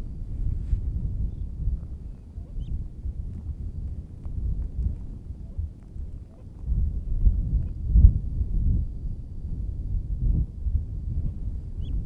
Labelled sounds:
Baird's Sandpiper (Calidris bairdii)
- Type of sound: call